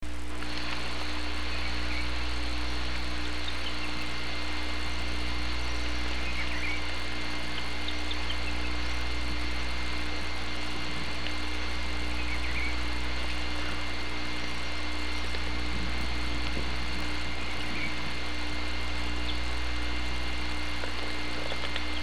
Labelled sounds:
Pearly-vented Tody-Tyrant (Hemitriccus margaritaceiventer)
- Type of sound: song
- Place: Praia do Gamela, Sirinhaém, Pernambuco, Brazil
- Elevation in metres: 0
- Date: 2003-10-13 9:45